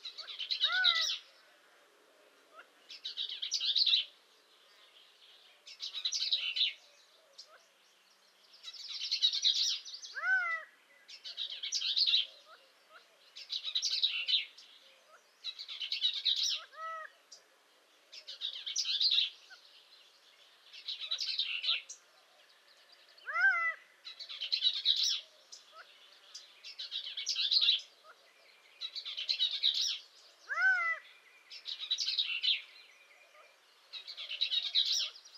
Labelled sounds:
Bell's Vireo (Vireo bellii)
- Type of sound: song